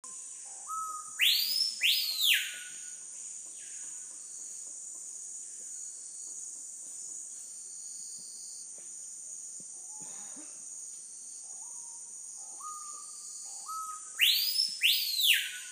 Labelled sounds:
Screaming Piha (Lipaugus vociferans)
- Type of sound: call
- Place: Tambopata, Madre de Dios, Peru
- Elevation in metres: 200
- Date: 2017-07-30 15:45
- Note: No modification Habitat: dense forest with numerous wetlands